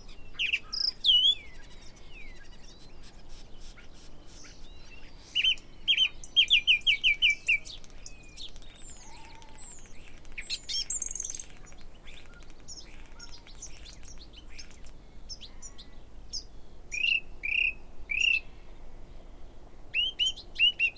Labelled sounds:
Song Thrush (Turdus philomelos)
- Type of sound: song